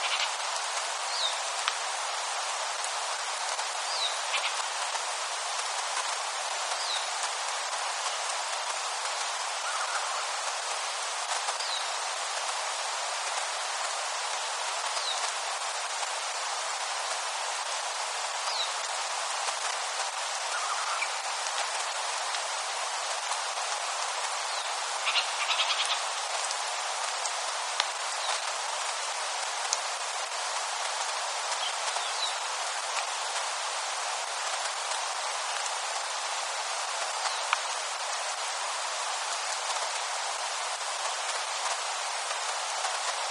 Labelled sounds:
Canada Jay (Perisoreus canadensis)
- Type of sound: call